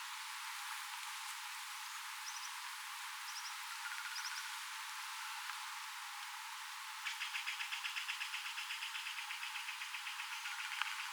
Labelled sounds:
Ringed Kingfisher (Megaceryle torquata)
- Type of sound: call